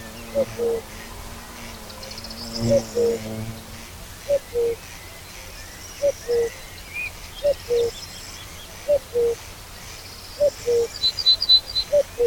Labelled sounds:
Common Cuckoo (Cuculus canorus)
- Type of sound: song